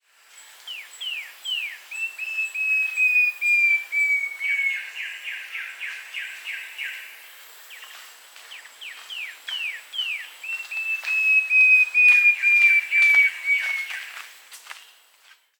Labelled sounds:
Short-tailed Babbler (Pellorneum malaccense)
- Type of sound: song
- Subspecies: malaccense
- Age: adult
- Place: MacRitchie Forest, Singapore
- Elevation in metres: 50
- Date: 2021-03-16 08:00